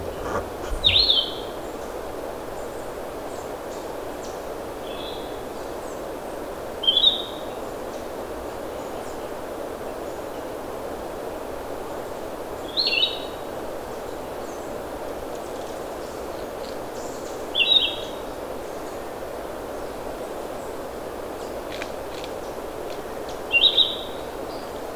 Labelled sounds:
Andean Solitaire (Myadestes ralloides)
- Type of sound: song
- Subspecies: venezuelensis
- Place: Barinas, San Isidro Tunnel Road, Venezuela
- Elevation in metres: 1600
- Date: 1992-11-06